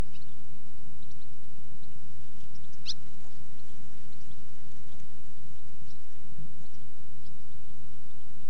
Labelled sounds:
Barn Swallow (Hirundo rustica)
- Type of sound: flight call
- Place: Carne, Wexford, County Wexford, Ireland
- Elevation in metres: 0
- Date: 2022-09-19 07:30